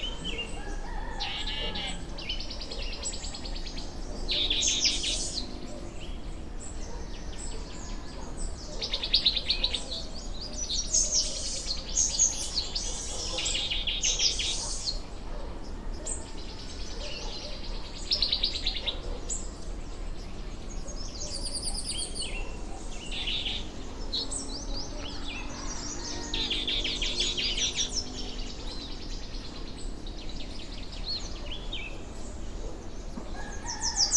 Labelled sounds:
San Andres Vireo (Vireo caribaeus)
- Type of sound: song